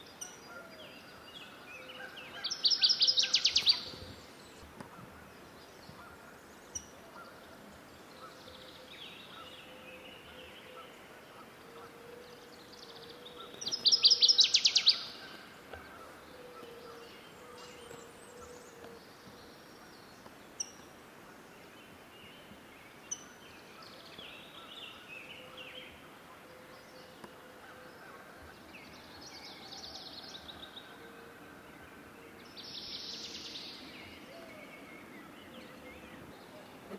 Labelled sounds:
Northern Waterthrush (Parkesia noveboracensis)
- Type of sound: song